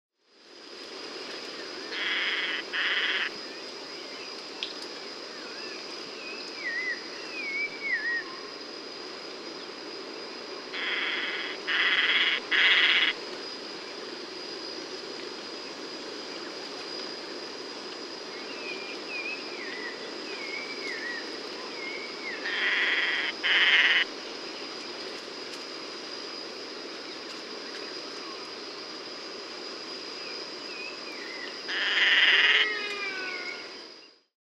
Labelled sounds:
Arrow-marked Babbler (Turdoides jardineii)
- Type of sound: call
- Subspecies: tanganjicae
- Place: Chiengi-Kaputa road, Luapula province, Zambia
- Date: 2016-09-20 09:00